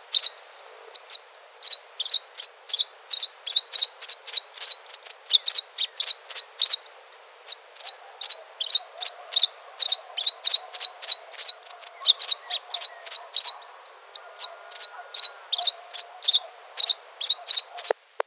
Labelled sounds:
Glossy Flowerpiercer (Diglossa lafresnayii)
- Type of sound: song